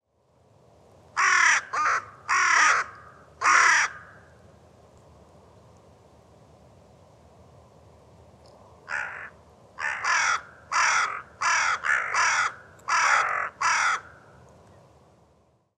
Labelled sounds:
Hooded Crow (Corvus cornix)
- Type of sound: call
- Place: Umeå stad, Västerbottens län, Sweden
- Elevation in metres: 10
- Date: 2024-03-10 09:00